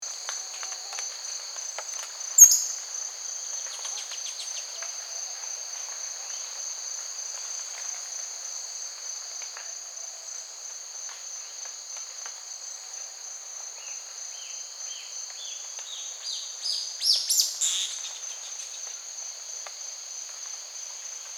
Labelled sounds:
Golden-headed Manakin (Ceratopipra erythrocephala)
- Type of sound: call
- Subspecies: berlepschi
- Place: Yasuní Research Station, Parque Nacional Yasuní, Orellana, Ecuador
- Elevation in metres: 280
- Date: 2008-01-07 10:00
- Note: call and display song from a male; scores for the song